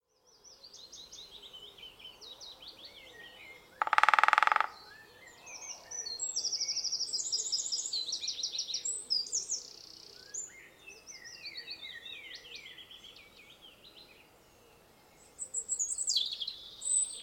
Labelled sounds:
Great Spotted Woodpecker (Dendrocopos major)
- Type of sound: drumming
- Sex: male
- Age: adult
- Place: Ireland, Ards and North Down, Northern Ireland, United Kingdom
- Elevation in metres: 20
- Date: 2020-05-03 08:00
- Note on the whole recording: Drumming from a male Great Spotted Woodpecker. This bird's partner was incubating in a nest hole approximately 30m away - so it might have heard the drumming from inside the nest cavity? The clip begins with a WILLOW WARBLER (over the first three seconds, already singing at 0:01) and the same Willow Warbler can be heard subsequently, such as at 0:36 and 0:46. At 0:03, the first drum (the first of nine) can be heard. Note that the quality of each drum can vary a little. For example, some drums are shorter than others, such at 0:41. At 0:05 a WREN sings. It sings again at 0:21 but a Willow Warbler overlaps the start of the song. At 0:02 a BLACKBIRD sings. It sings throughout most of the first half of the recording; a particularly clear piece of Blackbird starts at the end of 0:24 and is good over the 25th and 26th seconds. At 0:16 a ROBIN sings (and sings again later at 0:28, accompanied, shortly after, by wing-beats). The first clear burst of CHAFFINCH song commences at 0:25 (less clear song comes earlier at 0:07). However, at 1:25 and to the end of the clip you can hear the CHAFFINCH delivering its 'mark time' alternative to its song by broadcasting its (to my ears) 'de-feat' couplet endlessly. Other background sounds are COMMON GULL calls at 0:49 and COOT at 1:05 (several times thereafter)